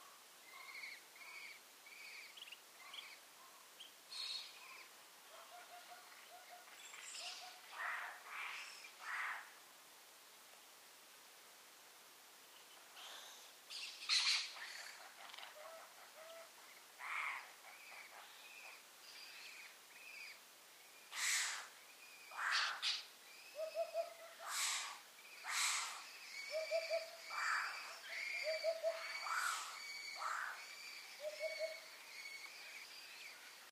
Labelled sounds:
Eurasian Hoopoe (Upupa epops)